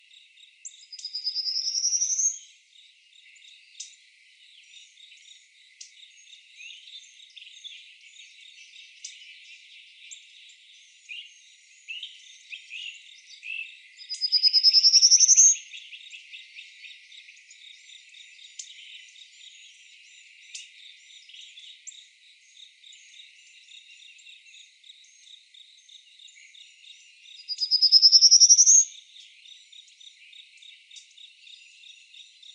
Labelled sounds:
Prairie Warbler (Setophaga discolor)
- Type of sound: song
- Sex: male
- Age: adult
- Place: Cooper Creek ATV Area (near Deepwater), Henry County, Missouri, United States
- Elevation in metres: 240
- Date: 2021-05-24 06:24
- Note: Bandpass filtered at 2000 Hz and 10000 Hz. Habitat: young woodland with a strip cleared for powerlines, next to a fencerow bordering private property. Bird sang briefly from the top of a tree (~5 m high) before receding into fencerow brush. Sex determined by plumage and song